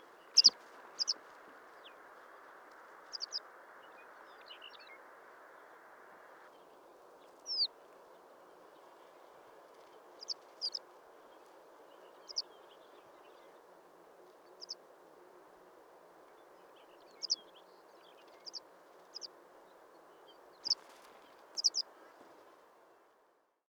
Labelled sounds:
Horned Lark (Eremophila alpestris)
- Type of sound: call